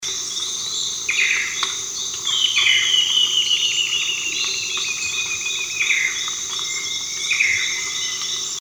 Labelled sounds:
Duida Woodcreeper (Lepidocolaptes duidae)
- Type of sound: song
- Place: Sucumbíos: 'Sacha Lodge', n bank Río Napo, Ecuador
- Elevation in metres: 230
- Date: 1995-02-16 08:00